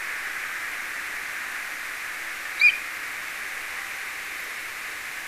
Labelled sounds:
Pied Avocet (Recurvirostra avosetta)
- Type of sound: flight call, nocturnal flight call
- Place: Saint-Vincent-sur-Jard, Vendée, Pays de la Loire, France
- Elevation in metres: 10
- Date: 2021-08-24 03:45
- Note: SM4 Pre-Amp: 26dB, Gain: 16 dB, HPF: 1kHz Editing: Noise reduction